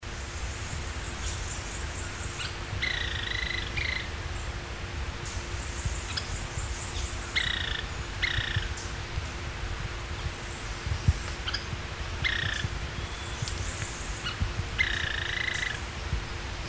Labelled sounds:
Yellow Tyrannulet (Capsiempis flaveola)
- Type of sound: call
- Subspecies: magnirostris
- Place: El Oro: Reserva Buenaventura 9 km WNW Piñas, Ecuador
- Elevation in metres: 650
- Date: 2010-08-04 12:30